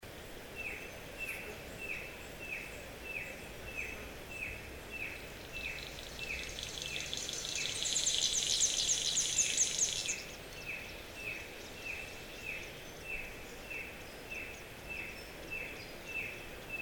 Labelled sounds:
King of Saxony Bird-of-paradise (Pteridophora alberti)
- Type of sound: song
- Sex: male
- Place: Kumul Lodge trail, Papua New Guinea
- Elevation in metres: 2800
- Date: 2007-07-03 11:26
- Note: Unknown other birds in back- and foreground